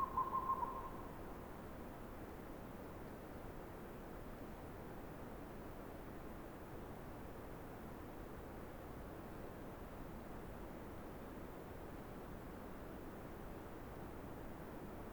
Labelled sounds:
Western Screech Owl (Megascops kennicottii)